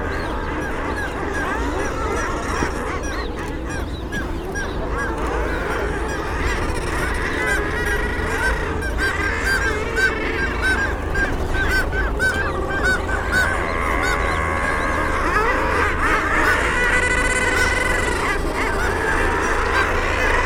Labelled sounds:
Common Murre (Uria aalge)